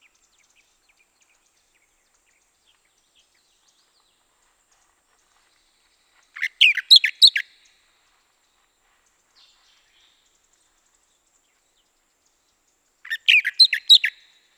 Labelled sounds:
Bahama Mockingbird (Mimus gundlachii)
- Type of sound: song